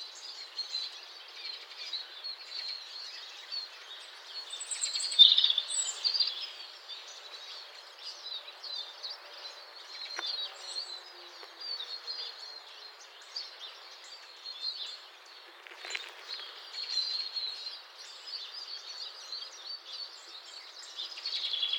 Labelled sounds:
Eurasian Siskin (Spinus spinus)